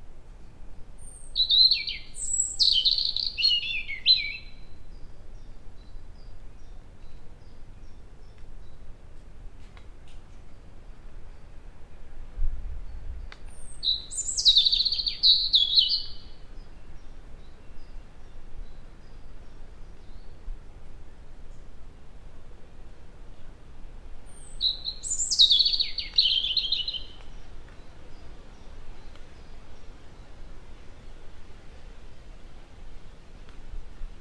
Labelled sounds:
European Robin (Erithacus rubecula)
- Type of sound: song